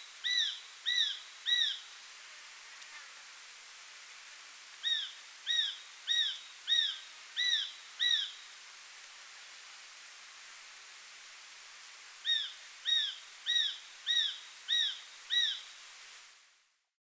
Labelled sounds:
Shikra (Accipiter badius)
- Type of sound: begging call